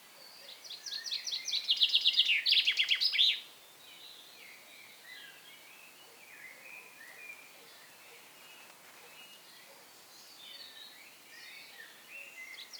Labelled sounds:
Common Chaffinch (Fringilla coelebs)
- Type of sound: song